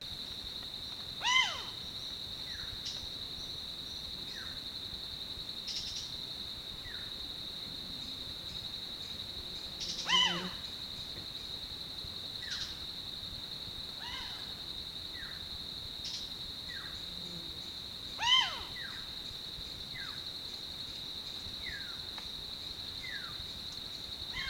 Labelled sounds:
Guianan Cock-of-the-rock (Rupicola rupicola)
- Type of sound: call
- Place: Caquetá, San José del Guaviare, PNN Chiribiquete, 45 km W Miraflores (Guaviare), Colombia
- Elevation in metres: 350
- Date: 1992-11-23